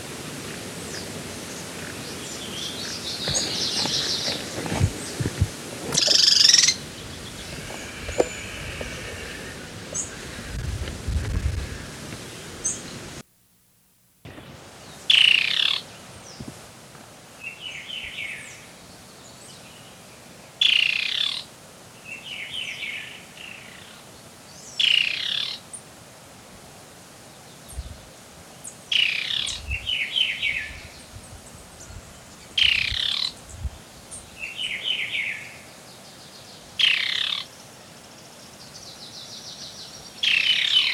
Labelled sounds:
Grey-headed Antbird (Ampelornis griseiceps)